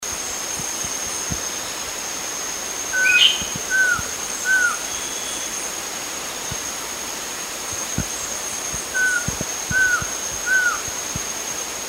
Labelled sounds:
Black-throated Trogon (Trogon rufus)
- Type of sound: song
- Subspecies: tenellus
- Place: Parque Metropolitano, Panama City, Panama
- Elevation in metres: 100
- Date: 2009-01-16
- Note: three note song